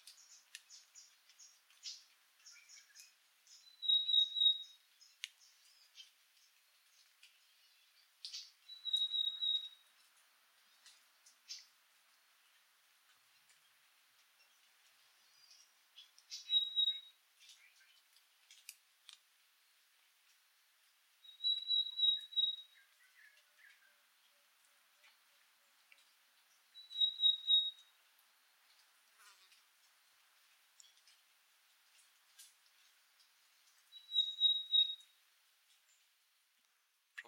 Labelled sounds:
Red-cheeked Wattle-eye (Platysteira blissetti)
- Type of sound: song